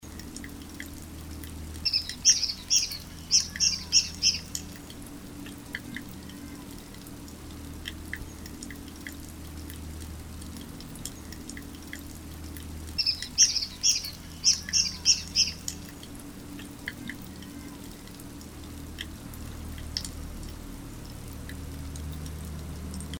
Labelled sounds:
Cliff Flycatcher (Hirundinea ferruginea)
- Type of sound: call, subsong
- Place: Florencia, Caquetá, Colombia
- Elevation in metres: 1400
- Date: 2020-06-11 13:00